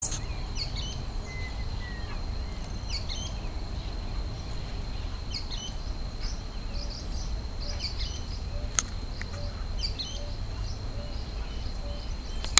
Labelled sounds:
Sooty-fronted Spinetail (Synallaxis frontalis)
- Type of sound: song
- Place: Iporá, State of Goiás, Brazil
- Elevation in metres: 600
- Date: 2022-09-24 07:45
- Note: Humid forest edge on the Royal Road